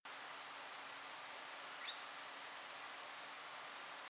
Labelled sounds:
Spotted Crake (Porzana porzana)
- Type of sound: nocturnal flight call
- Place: Hérouville-Saint-Clair, Calvados, Normandie, France
- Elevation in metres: 20
- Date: 2020-04-12 02:30
- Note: Spotted Crake ? (HP filtered, 1500, 12 dB). Jacques